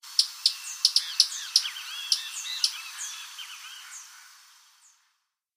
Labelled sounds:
Common Tody-Flycatcher (Todirostrum cinereum)
- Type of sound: call
- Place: Reserva Ecológica de Guapi Açu (REGUA), RJ, Brazil
- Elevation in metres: 30
- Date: 2015-10-23 11:15